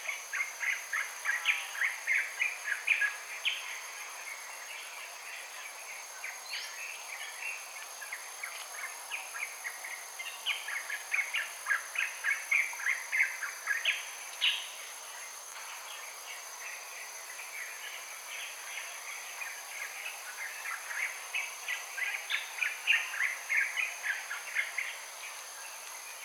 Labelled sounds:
Yellow-whiskered Greenbul (Eurillas latirostris)